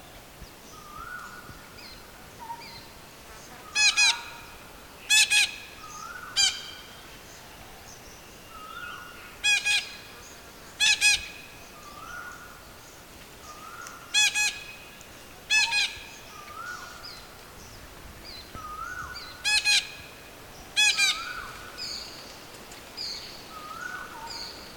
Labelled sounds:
Red-breasted Parakeet (Psittacula alexandri)
- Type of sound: call